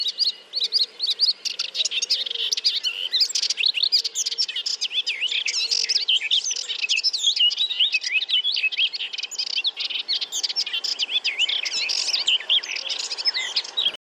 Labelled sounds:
Melodious Warbler (Hippolais polyglotta)
- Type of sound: song
- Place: Arrondissement de Reims (near Val-de-Vesle), Marne, Grand Est, France
- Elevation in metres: 90
- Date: 2022-05-22 09:00